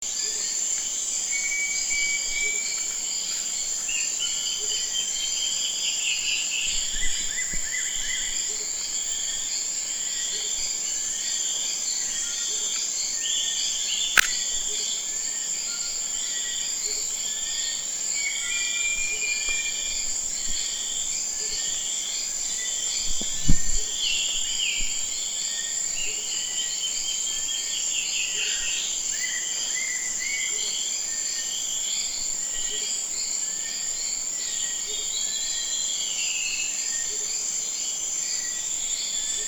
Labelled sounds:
Lawrence's Thrush (Turdus lawrencii)
- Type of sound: mimics
- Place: Cujubim, Rondônia, Brazil
- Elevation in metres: 110
- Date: 2014-11-06 07:00
- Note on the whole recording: FCF1235 - Fonoteca Casa da Floresta